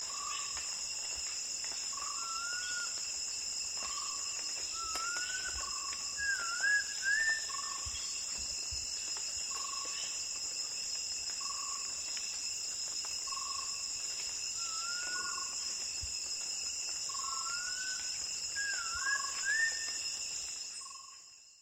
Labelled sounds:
Finsch's Rufous Thrush (Stizorhina finschi)
- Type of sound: song
- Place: Parc National de la Forêt de Taï, Ivory Coast
- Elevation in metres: 130
- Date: 2018-04-15 08:00
- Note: Four notes song